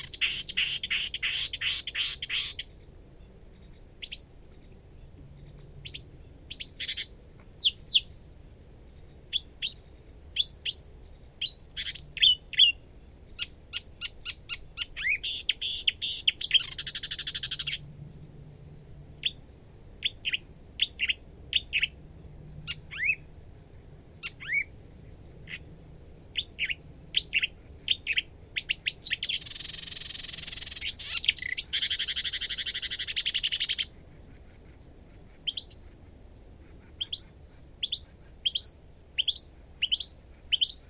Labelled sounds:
Marsh Warbler (Acrocephalus palustris)
- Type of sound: song